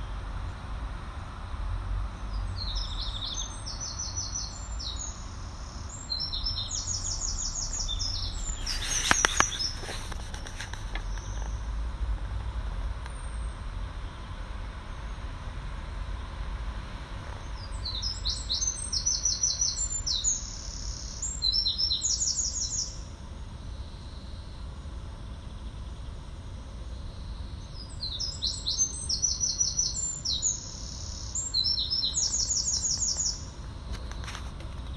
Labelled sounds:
Eurasian Wren (Troglodytes troglodytes)
- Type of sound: song